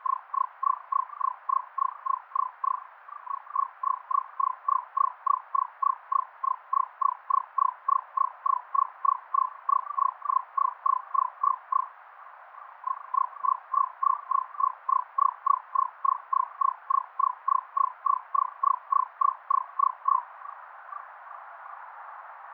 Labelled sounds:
Egyptian Nightjar (Caprimulgus aegyptius)
- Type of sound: song